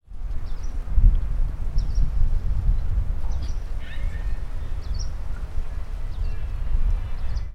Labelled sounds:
Hume's Leaf Warbler (Phylloscopus humei)
- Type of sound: call
- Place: Trosa, Trosa Municipality, Södermanlands län, Sweden
- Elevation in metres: 10
- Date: 2023-11-23 10:20
- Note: Recording cut to contain six calls. Noise reduction and amplification used. Recording distance estimated to be 60-70 m with bird sitting on private property, a fully grown and lush garden with large trees and many bushes. The species is rare in Sweden and particularly in this County. The bird has been seen by other birder two days earlier